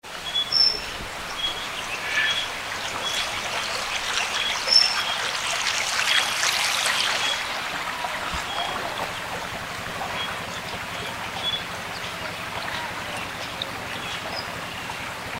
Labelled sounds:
Black-backed Forktail (Enicurus immaculatus)
- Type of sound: song
- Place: Wildgrass Lodge, Golaghat, Assam, India
- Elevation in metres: 90
- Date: 2012-11-24 12:30
- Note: A lone bird inhabiting this stretch of a forested creek lined with bamboo. Same bird as previous recording